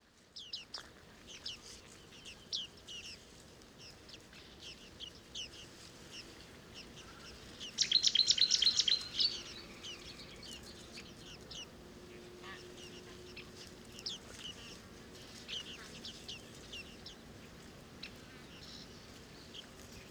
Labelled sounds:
Bearded Reedling (Panurus biarmicus)
- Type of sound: call, flight call
- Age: adult
- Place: Vega de Toledo (near La Puebla de Montalbán), Toledo, Castile-La Mancha, Spain
- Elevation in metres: 420
- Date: 2023-10-03 11:00
- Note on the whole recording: Calls from a little group in a reservoir